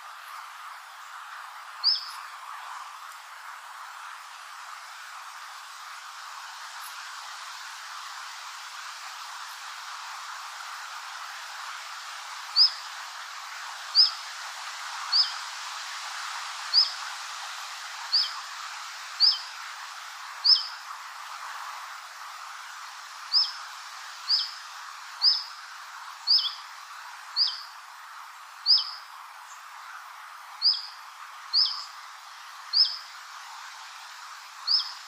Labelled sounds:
Common Chiffchaff (Phylloscopus collybita)
- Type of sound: call